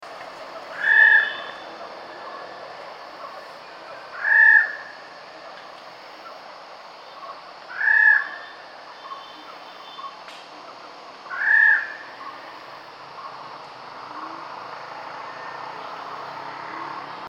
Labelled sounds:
Bronze-tailed Peacock-Pheasant (Polyplectron chalcurum)
- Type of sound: song
- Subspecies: chalcurum
- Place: Tapan Road, West Sumatra, Sumatra, Indonesia
- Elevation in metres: 1200
- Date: 2016-07-08 08:36